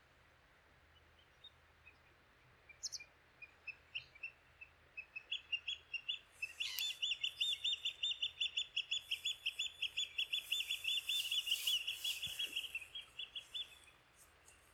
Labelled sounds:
Eurasian Oystercatcher (Haematopus ostralegus)
- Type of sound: call
- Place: Vorpommern-Greifswald (near Peenemünde), Mecklenburg-Vorpommern, Germany
- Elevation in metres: 0
- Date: 2023-09-26 07:50